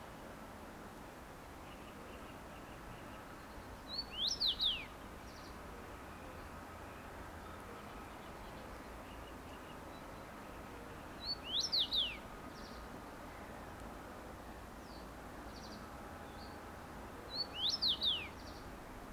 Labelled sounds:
Common Rosefinch (Carpodacus erythrinus)
- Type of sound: song